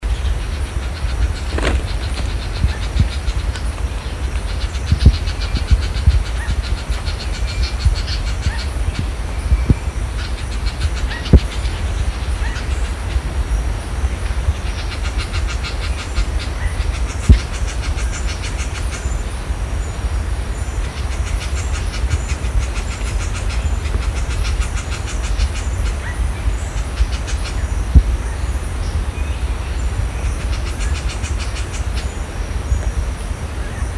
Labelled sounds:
Makira Flycatcher (Myiagra cervinicauda)
- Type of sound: begging call of a juvenile
- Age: juvenile
- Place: Baranaigasi Ridge, Makira, Solomon Islands
- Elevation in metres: 900
- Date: 2006-11-29 17:15
- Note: Tape ref. A 558-582